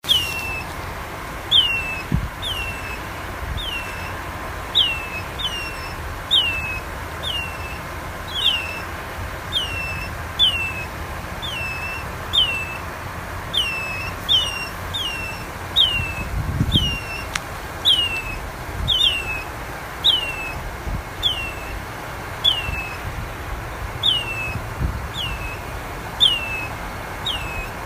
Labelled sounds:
Say's Phoebe (Sayornis saya)
- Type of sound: call
- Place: Yerington Public Library, Lyon County, Nevada, United States
- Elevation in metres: 1300
- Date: 2016-07-14 16:30